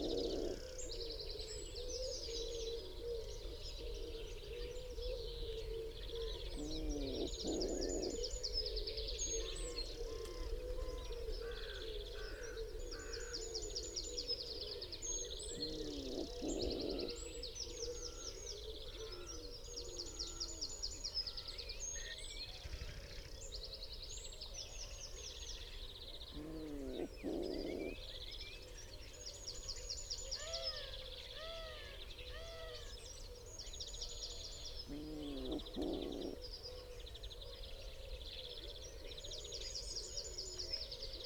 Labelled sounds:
Common Wood Pigeon (Columba palumbus)
- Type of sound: call